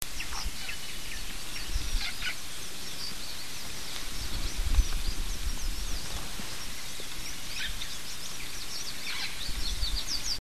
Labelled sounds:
Scaly-naped Amazon (Amazona mercenarius)
- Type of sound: flight call
- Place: Lepipuerto, Serrania de los Yariguies, Colombia
- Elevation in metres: 2900